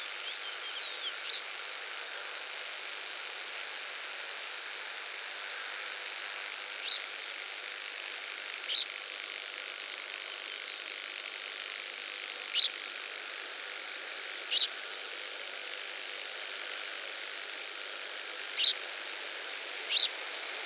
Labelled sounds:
Richard's Pipit (Anthus richardi)
- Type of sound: call, flight call
- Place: Slyudyansky District, Irkutskaya oblast', Russian Federation
- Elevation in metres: 460
- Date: 2019-06-19 06:00